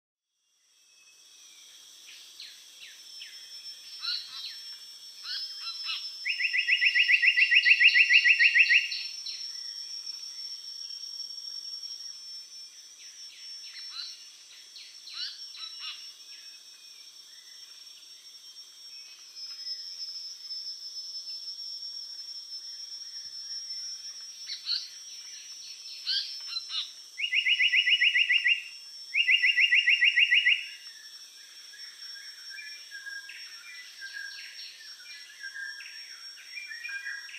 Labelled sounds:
Blyth's Paradise Flycatcher (Terpsiphone affinis)
- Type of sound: call, song
- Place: Yong trail. Taman Negara, Pahang, Malaysia
- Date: 2014-06-02 12:00